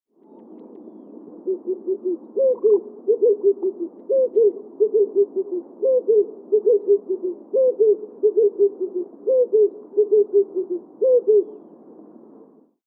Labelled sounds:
Red-eyed Dove (Streptopelia semitorquata)
- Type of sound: song
- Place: Nylsvley Nature Reserve, Limpopo, South Africa
- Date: 2013-02-02 17:00